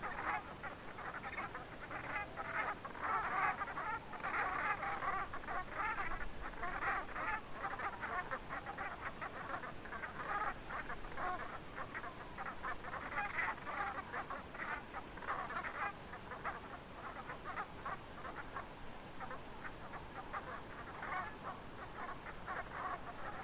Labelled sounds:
Brant Goose (Branta bernicla)
- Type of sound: nocturnal flight call